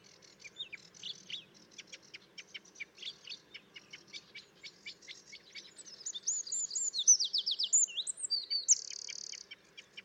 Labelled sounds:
Eurasian Reed Warbler (Acrocephalus scirpaceus)
- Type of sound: song